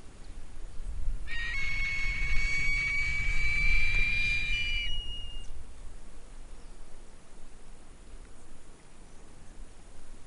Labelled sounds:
Great Black Hawk (Buteogallus urubitinga)
- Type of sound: call